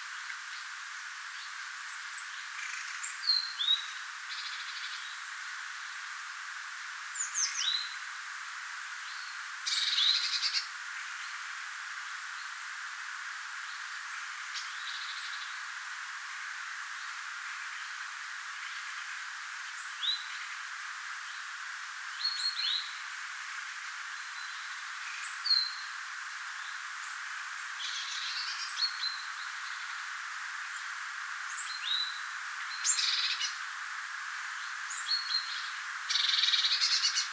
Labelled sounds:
Great Tit (Parus major)
- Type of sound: call